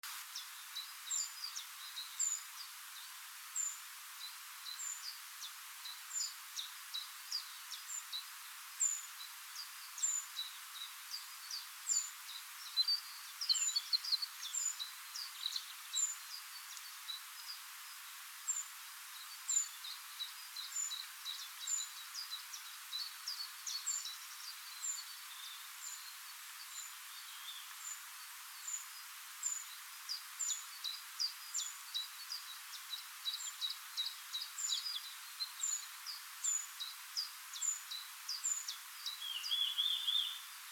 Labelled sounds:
European Robin (Erithacus rubecula)
- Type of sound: call, song
- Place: augsburg-siebentischwald-ehem. behringer hof, Germany
- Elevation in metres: 500
- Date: 2017-03-28 10:30
- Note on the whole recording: "alarm call-ziih" -- in mixed forest -sound was trapped ..habi: behWESatMOOS-SITTA1 ....you see; the European Robin 'tell on itself' at 02:40